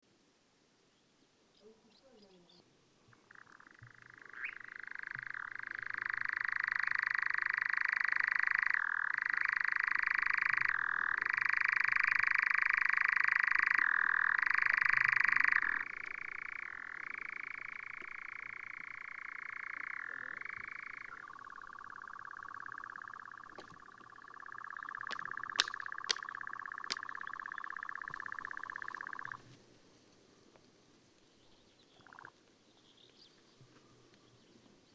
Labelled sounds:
European Nightjar (Caprimulgus europaeus)
- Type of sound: call, song
- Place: Kakheti, Georgia
- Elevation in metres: 750
- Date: 2009-05-24 05:00